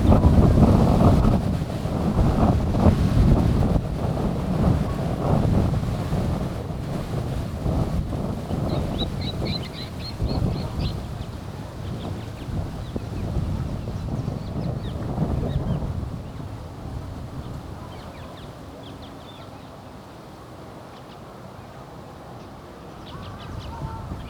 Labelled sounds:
Scissor-tailed Kite (Chelictinia riocourii)
- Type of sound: call